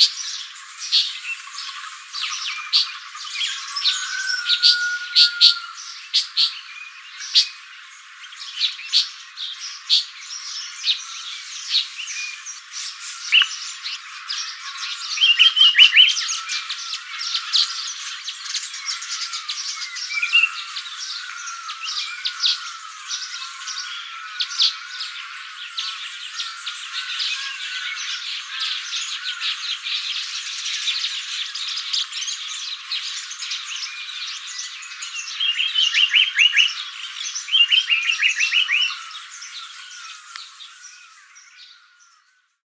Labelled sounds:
African Paradise Flycatcher (Terpsiphone viridis)
- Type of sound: song